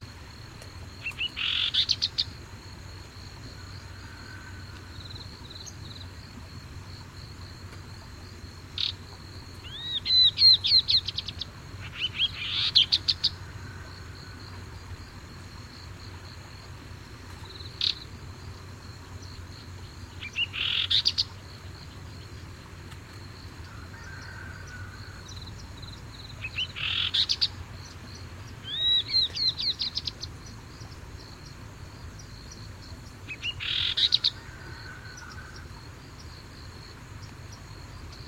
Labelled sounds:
Chestnut-capped Babbler (Timalia pileata)
- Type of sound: call
- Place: Doi Ang Khang, North Western Thailand, Thailand
- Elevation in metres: 1400
- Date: 2011-12-16 06:00